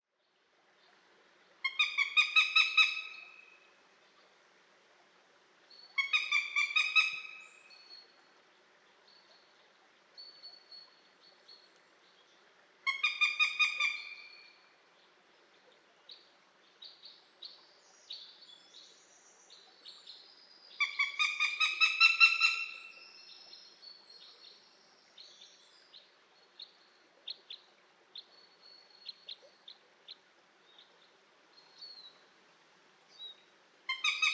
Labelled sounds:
Northern Goshawk (Accipiter gentilis)
- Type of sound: alarm call, begging call
- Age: adult, juvenile
- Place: Kåddis, Umeå, Västerbottens län, Sweden
- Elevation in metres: 60
- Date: 2023-07-22 07:00
- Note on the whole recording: SNR 59dB (ISO/ITU). Adult Goshawk warning, juvenile (at end) food begging